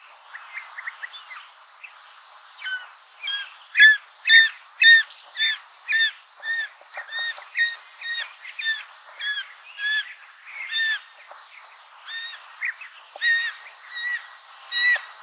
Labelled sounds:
Short-toed Snake Eagle (Circaetus gallicus)
- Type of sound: flight call
- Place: Celles, Hérault, Occitanie, France
- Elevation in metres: 300
- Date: 2017-05-05 18:00